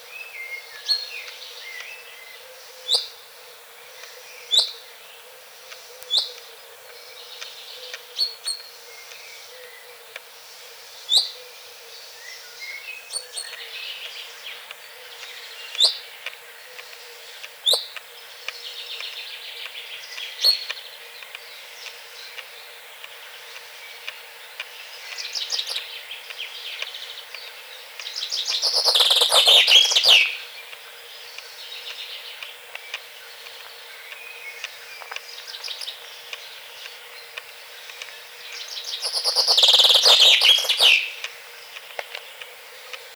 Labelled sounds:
Common Chaffinch (Fringilla coelebs)